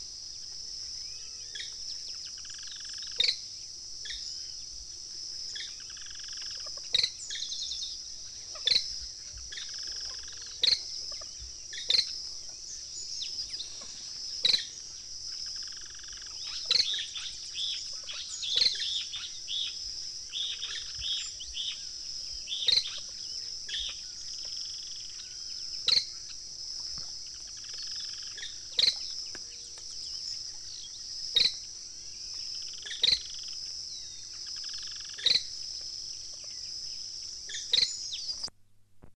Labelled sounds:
Blackish Rail (Pardirallus nigricans)
- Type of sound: call